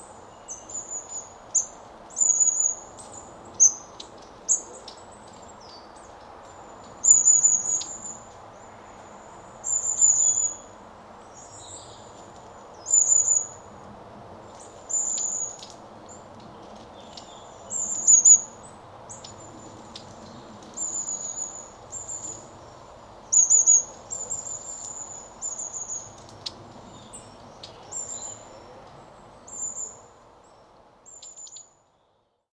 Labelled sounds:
Long-tailed Tit (Aegithalos caudatus)
- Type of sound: call